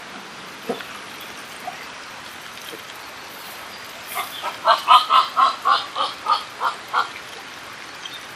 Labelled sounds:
Rufescent Tiger Heron (Tigrisoma lineatum)
- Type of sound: alarm call, flight call
- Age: adult
- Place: Setor Samambaia, mata seca, perto da UFG-Agronomia, Goiânia-Goiás, Brazil
- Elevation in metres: 750
- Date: 2020-04-22 9:06